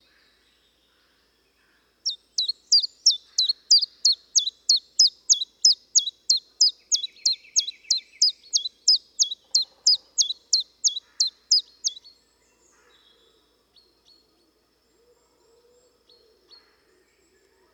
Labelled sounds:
Common Chiffchaff (Phylloscopus collybita)
- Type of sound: song
- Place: near Capheaton, Northumberland, England, United Kingdom
- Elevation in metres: 190
- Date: 2004-04-25 08:30
- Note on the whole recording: song, unprocessed